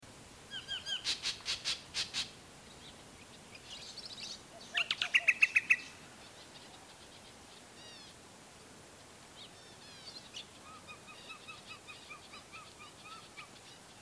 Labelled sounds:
Spangled Drongo (Dicrurus bracteatus)
- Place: Tiwi, City of Darwin, Northern Territory, Australia
- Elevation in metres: 10
- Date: 2022-06-11 08:30